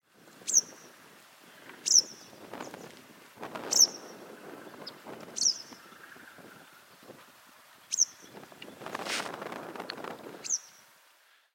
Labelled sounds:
Western Yellow Wagtail (Motacilla flava)
- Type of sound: call
- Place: Chatanga, Taymyrsky Dolgano-Nenetsky District, Krasnoyarsk Krai, Russian Federation
- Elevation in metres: 50
- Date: 2015-07-11 14:00